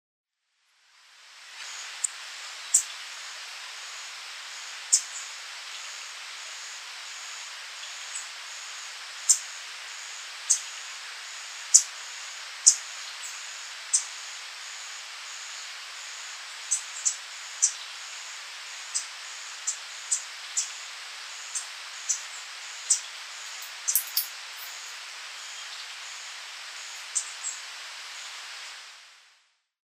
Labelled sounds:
Blackburnian Warbler (Setophaga fusca)
- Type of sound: call
- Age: adult
- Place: El Eden del Combeima, Ibagué, Tolima, Colombia
- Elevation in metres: 1600
- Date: 2022-11-19 16:07